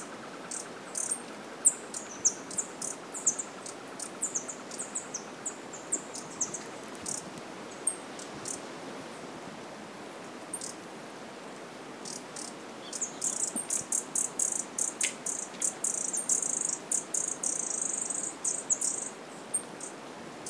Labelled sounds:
Speckled Hummingbird (Adelomyia melanogenys)
- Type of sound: call